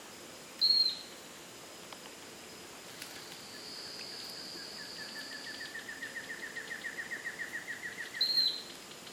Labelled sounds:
Rufous Casiornis (Casiornis rufus)
- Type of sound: call
- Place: Taquaral de Goiás, Taquaral de Goiás, Goiás, Brazil
- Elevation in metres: 750
- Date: 2022-09-12 7:02